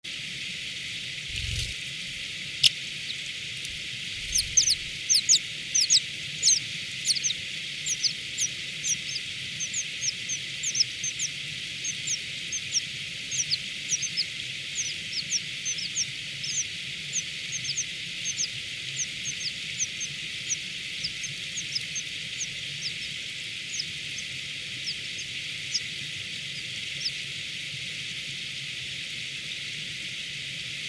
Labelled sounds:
White-throated Dipper (Cinclus cinclus)
- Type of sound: begging call, call
- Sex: female, male
- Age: juvenile
- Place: Selva de Irati, Spain
- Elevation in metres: 800
- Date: 2017-04-28